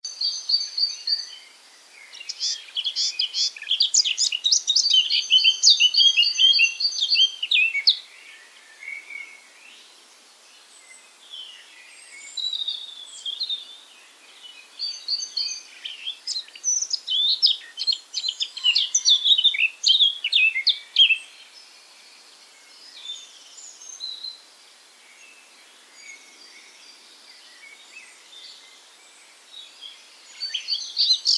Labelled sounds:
Eurasian Blackcap (Sylvia atricapilla)
- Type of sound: song
- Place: Geel, Antwerpen, Vlaanderen, Belgium
- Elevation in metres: 20
- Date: 2018-04-14 12:10